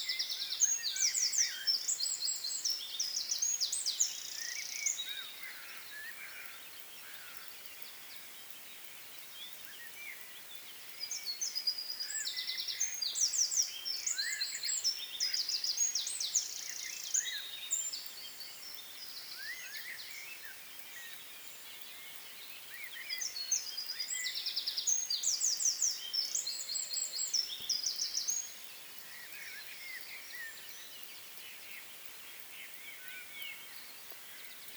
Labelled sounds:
Eurasian Wren (Troglodytes troglodytes)
- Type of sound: song